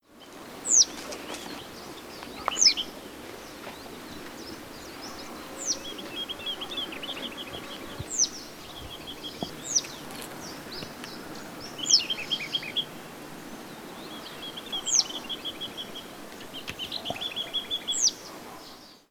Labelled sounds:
Citrine Wagtail (Motacilla citreola)
- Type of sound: call
- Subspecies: calcarata
- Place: Shey Marshes, India
- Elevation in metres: 3200
- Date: 2014-06-19 13:00